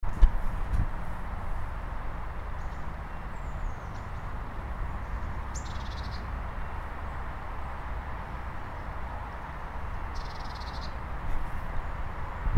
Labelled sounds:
Eurasian Blue Tit (Cyanistes caeruleus)
- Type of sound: call
- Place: Groningen, Groningen, Groningen, Netherlands
- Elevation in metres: 0
- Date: 2015-11-06 13:30